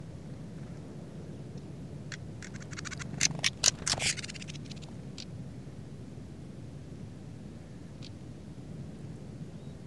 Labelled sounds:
European Stonechat (Saxicola rubicola)
- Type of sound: call
- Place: Barleycove, County Cork, Ireland
- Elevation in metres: 0
- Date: 2022-07-17 07:00